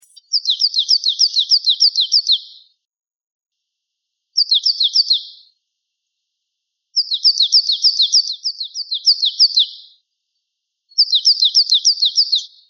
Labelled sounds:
Coal Tit (Periparus ater)
- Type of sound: song
- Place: Flinesjön, Sweden
- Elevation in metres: 100
- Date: 2020-02-01 12:00